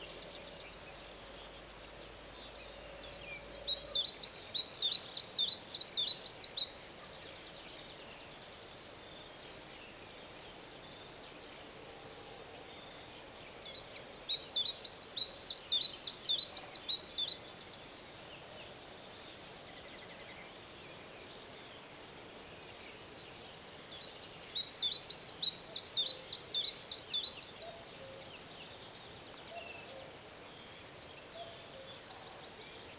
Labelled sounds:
Common Chiffchaff (Phylloscopus collybita)
- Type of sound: song